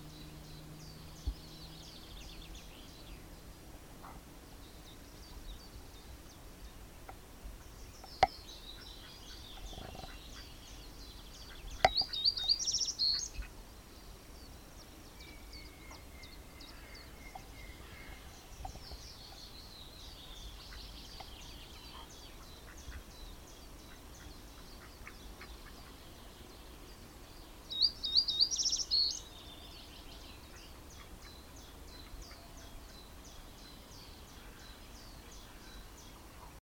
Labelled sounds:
Common Reed Bunting (Emberiza schoeniclus)
- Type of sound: song